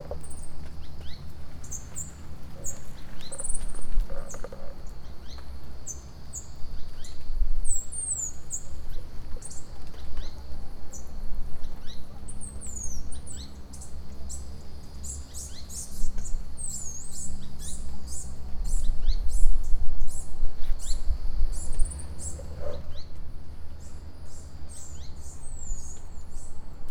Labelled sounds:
Purplish-mantled Tanager (Iridosornis porphyrocephalus)
- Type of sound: call, song
- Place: Antioquia, Municipio de Yarumal, Vereda Corcovado, carretera entre el Alto de Ventanas y el Cedro, Finca Villa Nueva., Colombia
- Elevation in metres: 2100
- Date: 2013-04-25 17:30
- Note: Ref: OHMYA 585. Dos individuos en estrato medio forrajeando en follaje interno. Borde de bosque. Grabados a 10m del mic. Vocalización natural. Durante lluvia